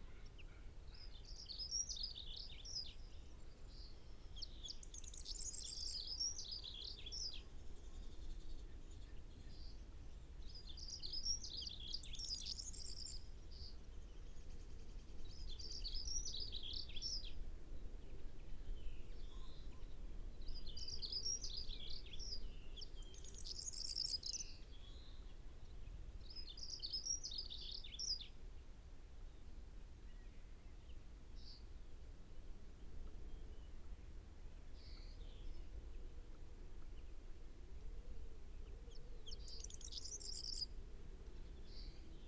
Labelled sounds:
Corn Bunting (Emberiza calandra)
- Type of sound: song